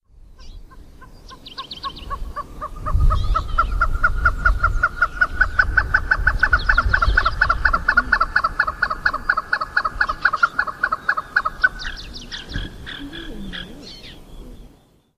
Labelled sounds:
Przevalski's Partridge (Alectoris magna)
- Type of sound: call, song
- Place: Haixi, Qinghai, China
- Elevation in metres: 3300
- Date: 2013-06-15 13:30